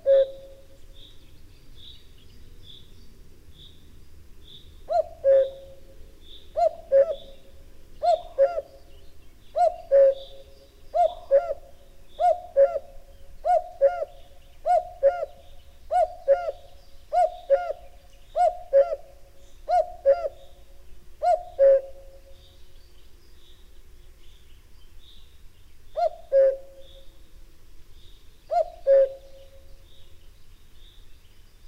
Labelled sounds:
Common Cuckoo (Cuculus canorus)
- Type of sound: song